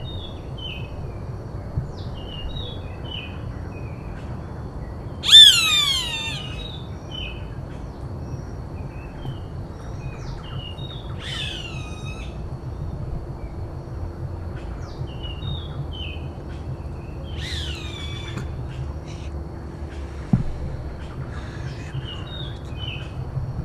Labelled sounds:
Roadside Hawk (Rupornis magnirostris)
- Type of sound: call